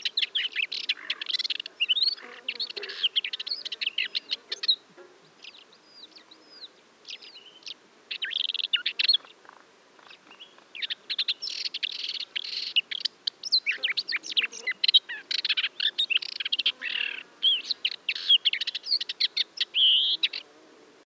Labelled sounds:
Menetries's Warbler (Curruca mystacea)
- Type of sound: song